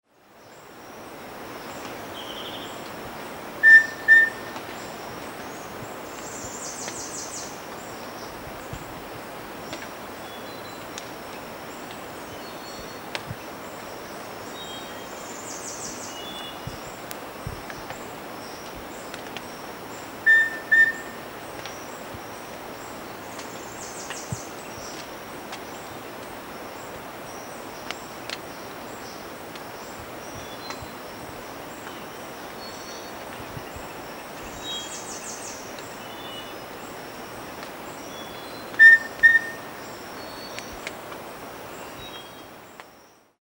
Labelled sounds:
Rufous-breasted Antthrush (Formicarius rufipectus)
- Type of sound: song
- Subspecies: carrikeri
- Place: Carchi: Chilma, Ecuador
- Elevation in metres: 1890
- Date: 2002-03-07 08:00